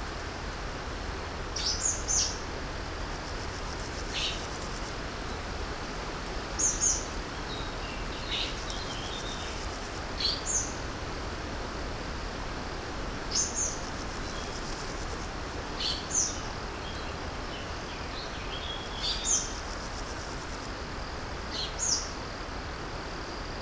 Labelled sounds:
Common Blackbird (Turdus merula)